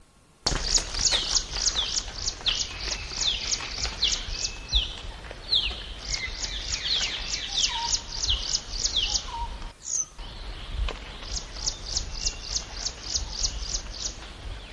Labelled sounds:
Grey-crowned Prinia (Prinia cinereocapilla)
- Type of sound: song
- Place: Chitwan National Park, Nepal
- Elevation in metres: 650
- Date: 2013-04-14 14:00